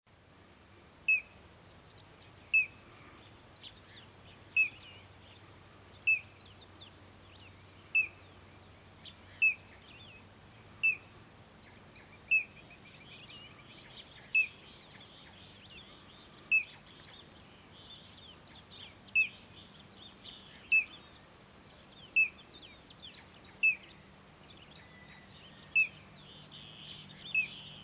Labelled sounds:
Collared Crescentchest (Melanopareia torquata)
- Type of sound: call
- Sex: male
- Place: Santa Bárbara Ecological Station, São Paulo, Brazil
- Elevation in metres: 650
- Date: 2011-12-19 07:39
- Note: ID certainty 100%. Natural vocalization. Vegetation type: open habitat of Cerrado